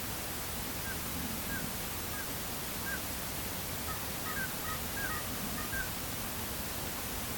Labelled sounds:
Common Scoter (Melanitta nigra)
- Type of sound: nocturnal flight call
- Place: Great Britain (near Dunfermline), Fife, Scotland, United Kingdom
- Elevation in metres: 80
- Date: 2020-05-09 00:05